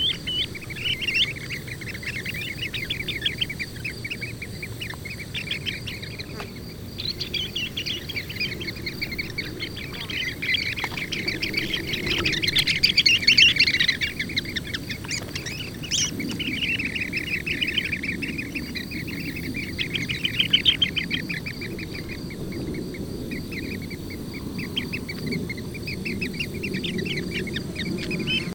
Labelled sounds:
Least Sandpiper (Calidris minutilla)